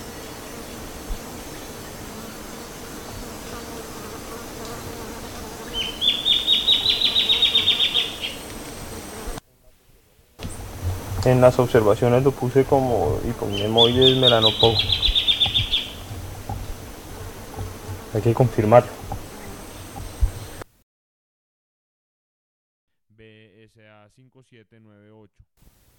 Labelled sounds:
Black-chinned Antbird (Hypocnemoides melanopogon)